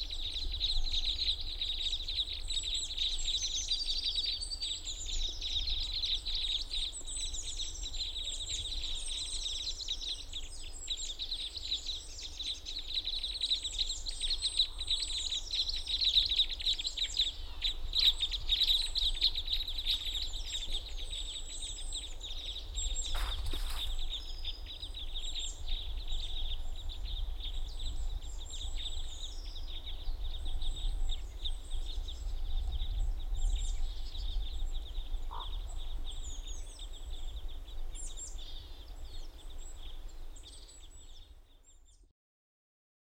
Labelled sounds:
Red Crossbill (Loxia curvirostra)